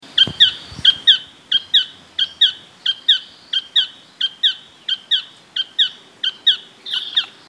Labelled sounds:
Magellanic Tapaculo (Scytalopus magellanicus)
- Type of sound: song
- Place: Parque Puyehue, Chile
- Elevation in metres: 750
- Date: 2013-11-03 14:00